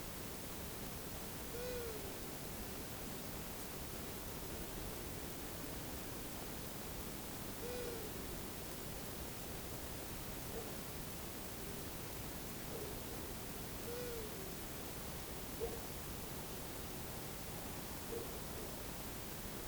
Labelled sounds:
Long-eared Owl (Asio otus)